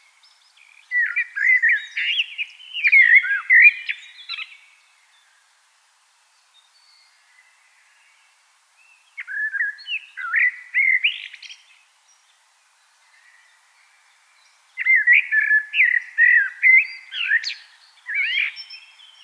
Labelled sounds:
Common Blackbird (Turdus merula)
- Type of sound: song